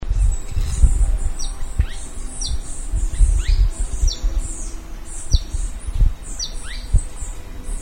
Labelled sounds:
Azara's Spinetail (Synallaxis azarae)
- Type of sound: song
- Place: Parque Natural Chicaque, Colombia
- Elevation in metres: 1500
- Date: 2008-12-26 08:00